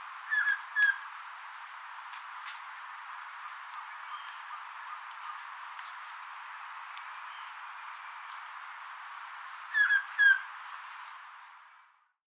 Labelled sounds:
Collared Trogon (Trogon collaris)
- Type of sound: song
- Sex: male
- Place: Un Poco del Choco, Pichincha, Ecuador
- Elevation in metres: 1000
- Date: 2015-02-12 16:00